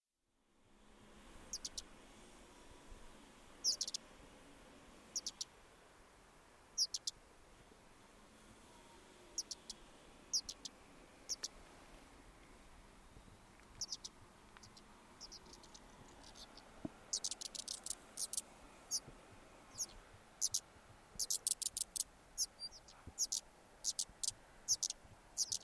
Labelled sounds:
Güldenstädt's Redstart (Phoenicurus erythrogastrus)
- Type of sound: call
- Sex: female
- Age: juvenile
- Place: Almaty, Karasay District, Almaty Province, Kazakhstan
- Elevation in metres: 3300
- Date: 2017-06-26 10:30
- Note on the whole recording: Calls of juvenile female waiting to be fed by female bringing food; perched on metal frame at close range